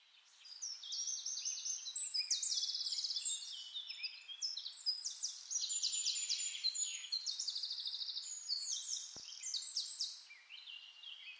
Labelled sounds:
Eurasian Wren (Troglodytes troglodytes)
- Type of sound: song
- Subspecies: troglodytes
- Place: Marais de la Versoix, Chavannes-des-Bois, Vaud, Switzerland
- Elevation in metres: 480
- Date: 2016-07-03 08:30
- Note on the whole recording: Two birds responding to one another